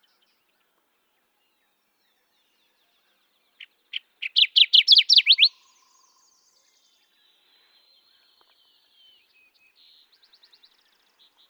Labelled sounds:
Kirtland's Warbler (Setophaga kirtlandii)
- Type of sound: song